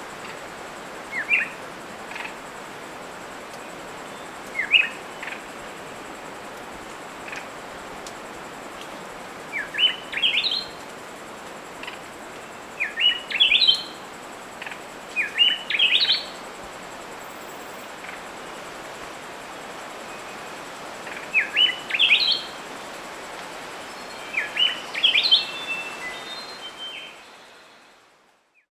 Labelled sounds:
Grey-breasted Wood Wren (Henicorhina leucophrys)
- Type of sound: song